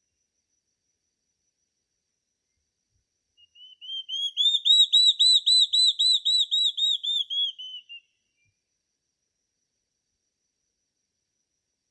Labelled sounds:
Large-tailed Antshrike (Mackenziaena leachii)
- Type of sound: song